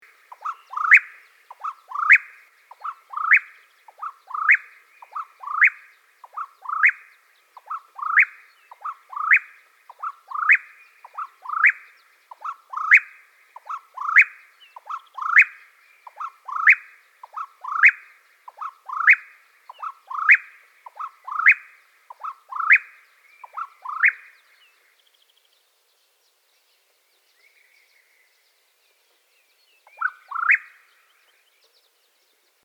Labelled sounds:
Mexican Whip-poor-will (Antrostomus arizonae)
- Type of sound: song
- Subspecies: arizonae
- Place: Cave Creek, Cochise Co., Arizona, United States
- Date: 2009-05-23 05:20